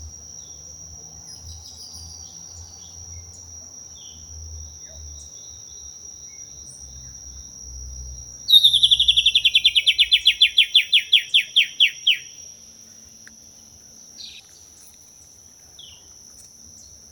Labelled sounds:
White-bellied Antbird (Myrmeciza longipes)
- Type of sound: song